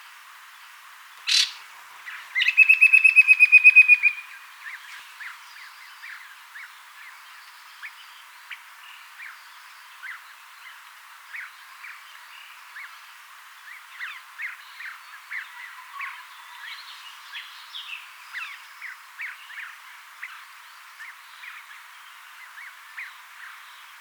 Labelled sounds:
Large Woodshrike (Tephrodornis virgatus)
- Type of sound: call, song
- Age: adult
- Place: Tinsukia (near Digboi), Upper Assam Division, Assam, India
- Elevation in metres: 190
- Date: 2024-02-10 06:30
- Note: rattling call, a strophe of song and then many soft calls of a flock, partly given in flight